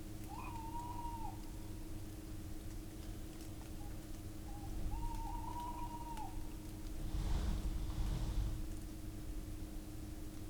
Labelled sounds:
Tawny Owl (Strix aluco)
- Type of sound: call